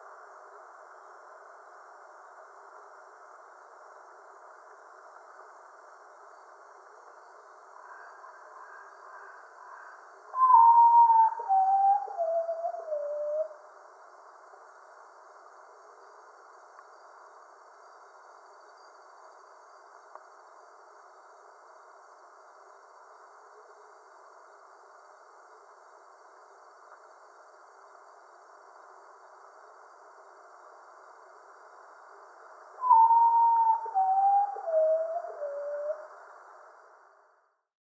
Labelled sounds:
Common Potoo (Nyctibius griseus)